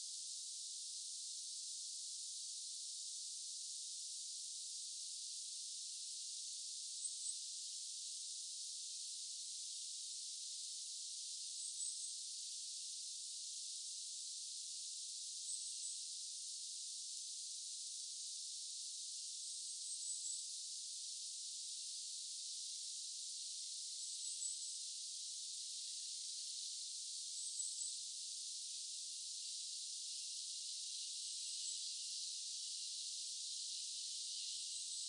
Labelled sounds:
Goldcrest (Regulus regulus)
- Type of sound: call